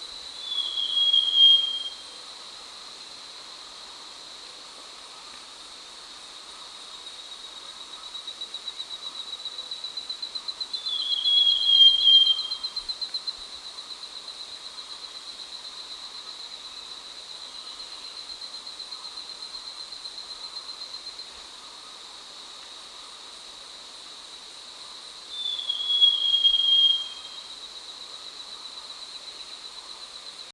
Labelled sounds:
Black-headed Sibia (Heterophasia desgodinsi)
- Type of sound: song